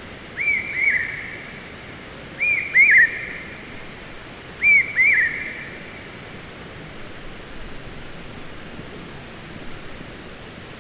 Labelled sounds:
Large Hawk-Cuckoo (Hierococcyx sparverioides)
- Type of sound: song